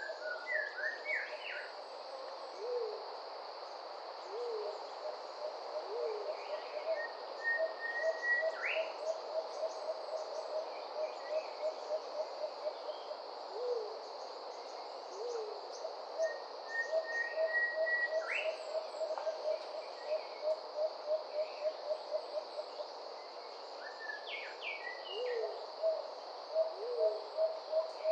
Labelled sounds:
White-eared Brown Dove (Phapitreron leucotis)
- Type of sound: song